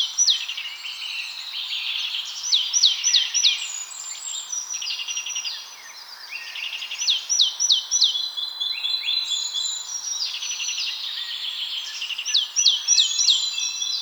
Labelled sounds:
Marsh Tit (Poecile palustris)
- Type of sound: song